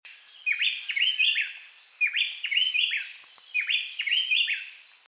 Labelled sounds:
Grey-breasted Wood Wren (Henicorhina leucophrys)
- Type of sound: song, of fast bout type
- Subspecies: leucophrys
- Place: Yanayacu, Cosanga, Ecuador
- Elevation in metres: 2100
- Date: 2006-10-10